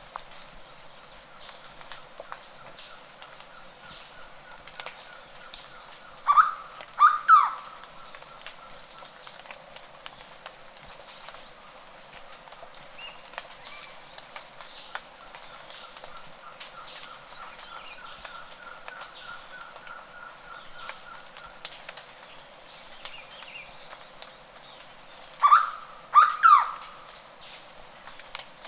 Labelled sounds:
Hooded Berryeater (Carpornis cucullata)
- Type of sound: song